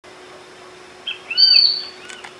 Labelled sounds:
Rufous Casiornis (Casiornis rufus)
- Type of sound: song
- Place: Sede campestre da ADUFG, Hidrolândia, Goiás, Brazil
- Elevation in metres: 750
- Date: 2017-08-03 07:48